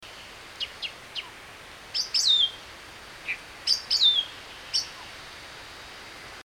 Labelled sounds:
Kurrichane Thrush (Turdus libonyana)
- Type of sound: call
- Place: Dzalanyama Forest Reserve, Lilongwe, Central Region, Malawi
- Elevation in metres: 1200
- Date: 2023-09-24